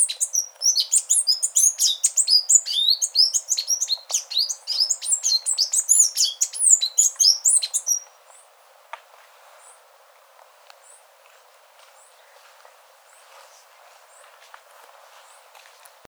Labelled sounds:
Rufous-browed Hemispingus (Poospiza rufosuperciliaris)
- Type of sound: song